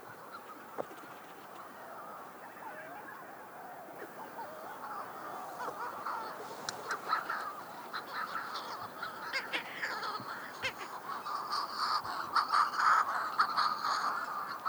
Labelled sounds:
Manx Shearwater (Puffinus puffinus)
- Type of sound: Night flight calling